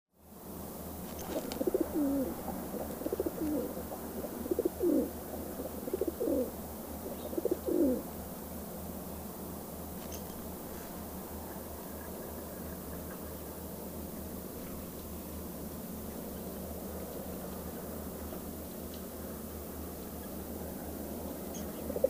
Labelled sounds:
Rock Dove (Columba livia)
- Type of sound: call, song
- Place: Dell City and surrounding agriculture area, Hudspeth County, Texas, United States
- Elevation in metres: 1100
- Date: 2017-12-22 09:36
- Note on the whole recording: four on wire